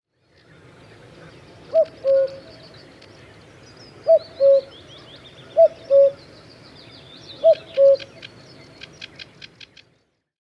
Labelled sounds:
Common Cuckoo (Cuculus canorus)
- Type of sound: song
- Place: Sala Municipality, Västmanland County, Sweden
- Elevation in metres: 60
- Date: 2022-06-06 05:30